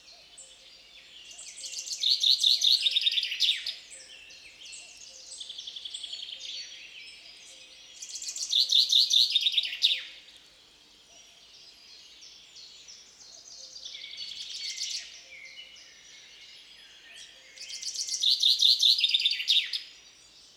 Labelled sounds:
Common Chaffinch (Fringilla coelebs)
- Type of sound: song